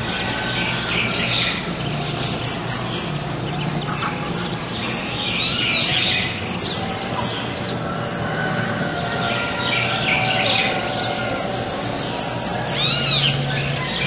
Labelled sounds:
Plain-bellied Emerald (Chrysuronia leucogaster)
- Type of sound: song